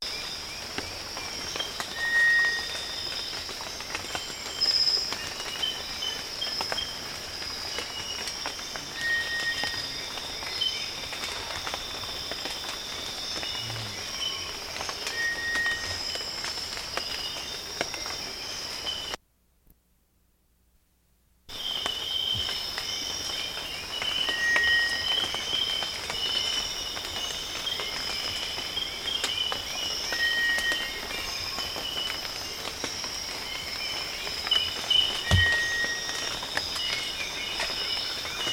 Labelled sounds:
Cinereous Tinamou (Crypturellus cinereus)
- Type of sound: song
- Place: PNN Chiribiquete, Solano, Caquetá, Colombia
- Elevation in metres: 350
- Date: 2001-02-01